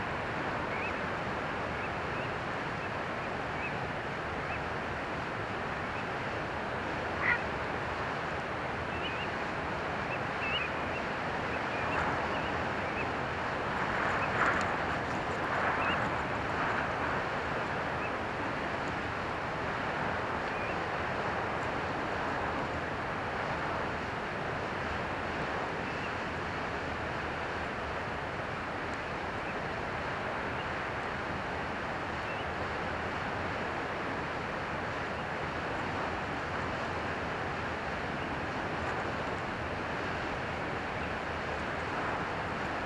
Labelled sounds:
Common Ringed Plover (Charadrius hiaticula)
- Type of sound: nocturnal flight call
- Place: Cost ar Reun, Ouessant, Finistère, Bretagne, France
- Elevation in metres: 20
- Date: 2019-09-22 02:00